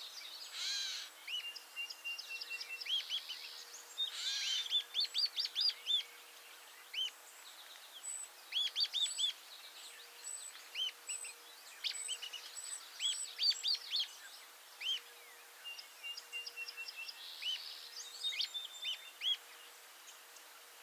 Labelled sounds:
Willow Flycatcher (Empidonax traillii)
- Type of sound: call